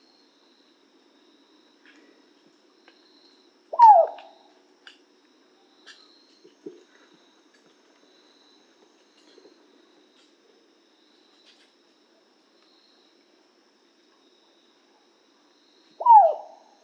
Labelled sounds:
Collared Scops Owl (Otus lettia)
- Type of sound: song